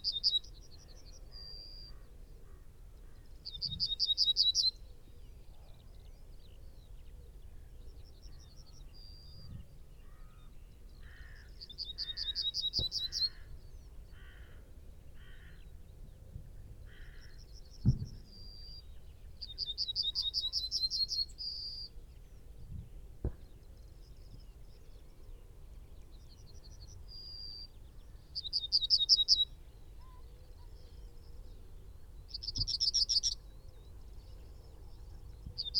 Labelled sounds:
Yellowhammer (Emberiza citrinella)
- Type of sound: song